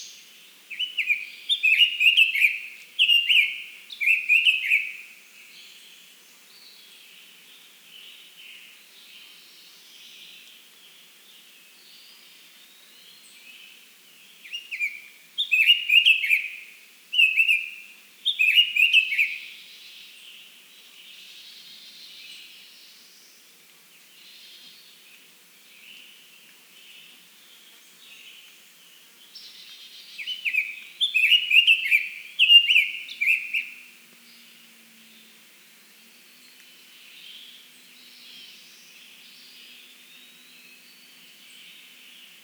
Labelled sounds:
Summer Tanager (Piranga rubra)
- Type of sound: song